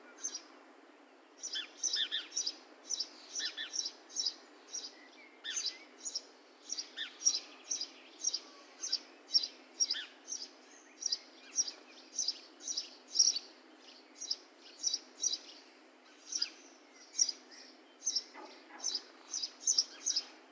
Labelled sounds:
House Sparrow (Passer domesticus)